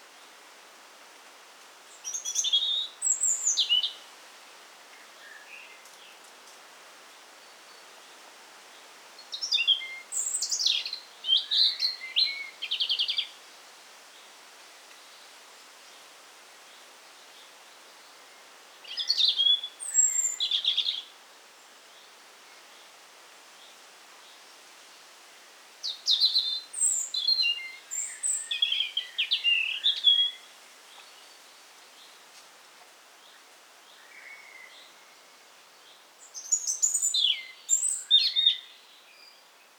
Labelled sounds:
European Robin (Erithacus rubecula)
- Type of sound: song